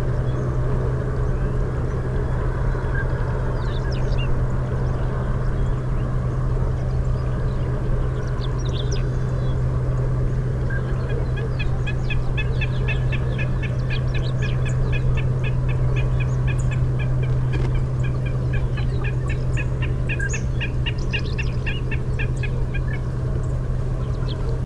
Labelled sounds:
Magellanic Snipe (Gallinago magellanica)
- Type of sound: song